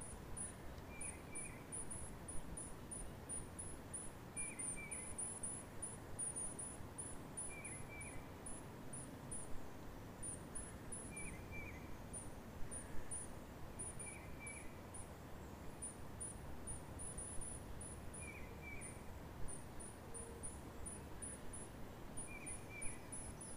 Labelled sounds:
Tufted Titmouse (Baeolophus bicolor)